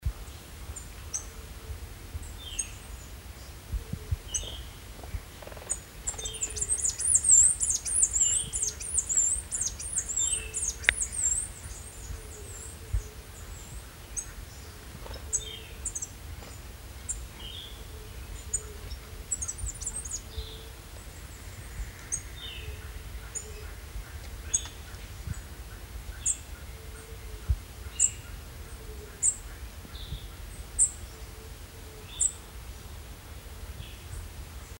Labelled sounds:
Blue-capped Tanager (Sporathraupis cyanocephala)
- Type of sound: call, song
- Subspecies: margaritae
- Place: Magdalena: San Lorenzo ridge, Sierra Nevada de Santa Marta, Colombia
- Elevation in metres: 2150
- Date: 2007-02-14 17:22
- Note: Humid forest. Krabbe (2008) cut 2. Tape reference: A 5-12